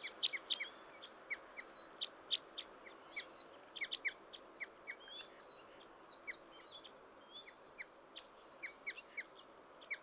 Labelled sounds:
Red Crossbill (Loxia curvirostra)